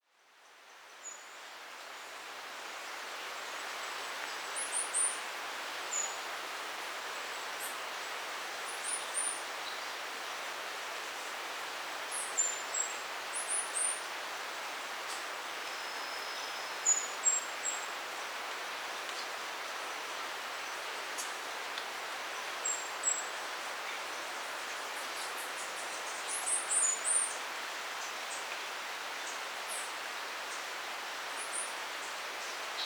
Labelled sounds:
Glistening-green Tanager (Chlorochrysa phoenicotis)
- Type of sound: song
- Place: Reserva Natural río Ñambí, Vereda el Barro, Altaquer, Barbacoas, Nariño., Colombia
- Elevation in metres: 1300
- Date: 2014-01-23 12:52
- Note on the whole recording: Second part of NAMBI _1379. Two birds perched. Distance: 30 m to mic. ID accurancy: 100%. Habitat: Subcanopy of low montane rain forest. Code: NAMBI _1380. TASCAM DR 100 MKII with Sennheiser ME 66